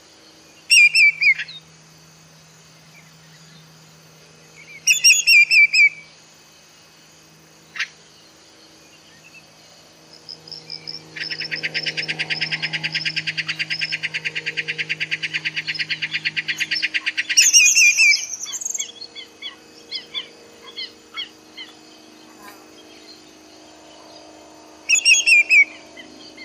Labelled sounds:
Greater Yellowlegs (Tringa melanoleuca)
- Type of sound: song
- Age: adult
- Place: Pisicultura - Goiânia, Goiânia, Goiás, Brazil
- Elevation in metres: 700
- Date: 2019-11-06 17:04